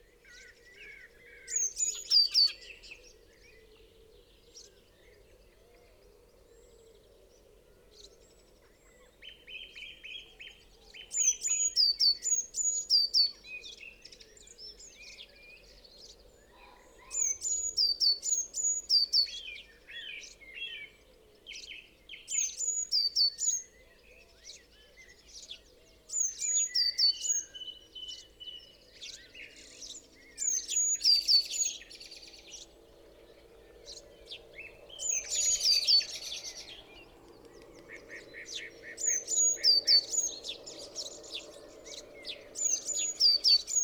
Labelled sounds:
Eurasian Blue Tit (Cyanistes caeruleus)
- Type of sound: song
- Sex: male
- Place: Ryedale District (near Helperthorpe), North Yorkshire, England, United Kingdom
- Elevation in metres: 80
- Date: 2013-05-07 04:59
- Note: Blue tit call ... not filtered ... parabolic ... traffic noise